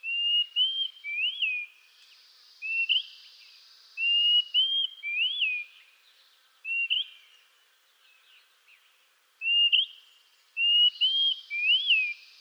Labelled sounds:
Greater Pewee (Contopus pertinax)
- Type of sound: song